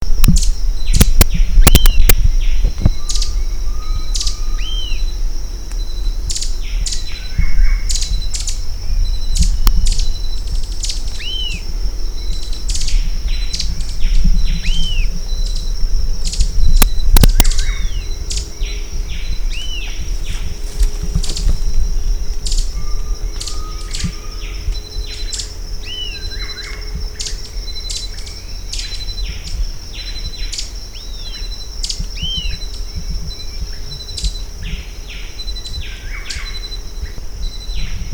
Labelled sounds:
Black-throated Antbird (Myrmophylax atrothorax)
- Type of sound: call, song
- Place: Ramal Seringal Cachoeira, Xapuri, Acre, Brazil
- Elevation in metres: 260
- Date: 2013-06-22 08:00